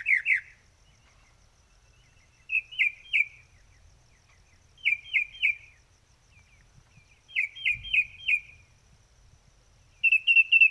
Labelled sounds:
Northern Mockingbird (Mimus polyglottos)
- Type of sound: song